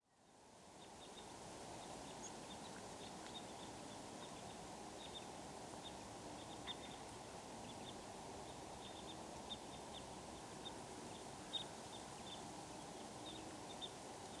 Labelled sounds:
Parrot Crossbill (Loxia pytyopsittacus)
- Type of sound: call, flight call
- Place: Robertsfors Ö, Robertsfors Municipality, Västerbottens län, Sweden
- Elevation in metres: 0
- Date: 2023-09-13 09:00